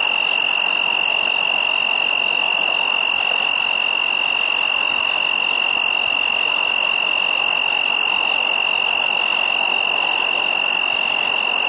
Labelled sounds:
Broad-winged Tree Cricket (Oecanthus latipennis)
- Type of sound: calling song